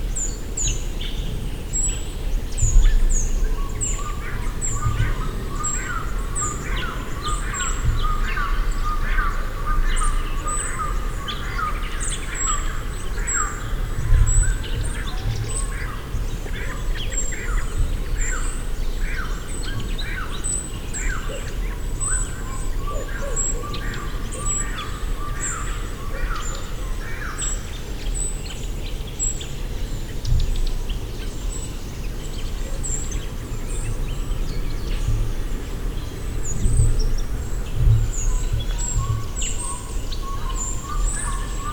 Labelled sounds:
Long-tailed Wood Partridge (Dendrortyx macroura)
- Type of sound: song